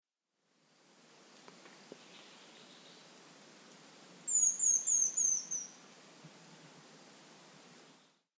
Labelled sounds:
Pin-tailed Manakin (Ilicura militaris)
- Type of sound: song
- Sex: female, male
- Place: Ubatuba, SP. Folha Seca, Brazil
- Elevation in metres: 10
- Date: 2011-07-16 09:00